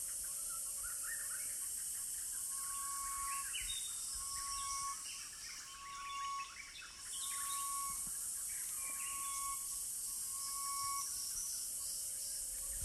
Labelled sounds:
Green-breasted Bushshrike (Malaconotus gladiator)
- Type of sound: song
- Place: Bakossi NP--Kodmin Forest, Cameroon
- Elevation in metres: 1400
- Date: 2017-12-07 10:30
- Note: Bird singing from the canopy of submontane forest. We saw it in between bouts flying between the treetops and even skylarking